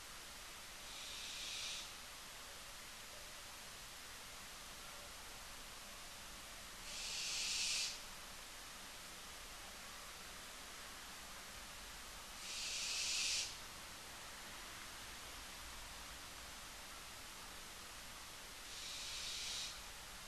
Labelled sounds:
Western Barn Owl (Tyto alba)
- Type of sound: begging call